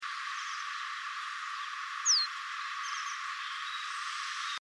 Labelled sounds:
Common Reed Bunting (Emberiza schoeniclus)
- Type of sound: flight call
- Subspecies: schoeniclus
- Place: Premià de Mar, Spain
- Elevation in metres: 0
- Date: 2020-11-11 05:30